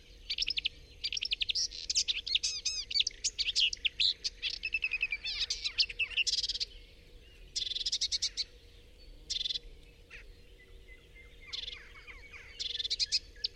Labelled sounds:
Marsh Warbler (Acrocephalus palustris)
- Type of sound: song